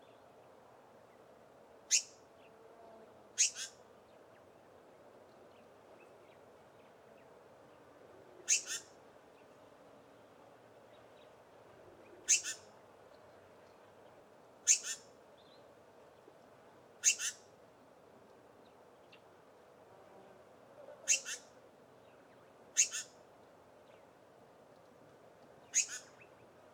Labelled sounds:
Blue-mantled Crested Flycatcher (Trochocercus cyanomelas)
- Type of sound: song
- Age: adult
- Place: Blue Crane Route Local Municipality (near Kommadagga), Western District, Eastern Cape, South Africa
- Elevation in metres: 460
- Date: 2021-05-11 11:30
- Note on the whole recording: Bird heard singing from thick trees and bushes in a gorge at the bottom of a dried up waterfall in autumn